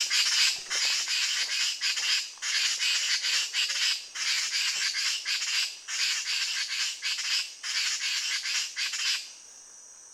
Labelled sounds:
Band-backed Wren (Campylorhynchus zonatus)
- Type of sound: song
- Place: Parque Yaguarundi, Mexico
- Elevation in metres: 40
- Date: 2023-02-26 08:06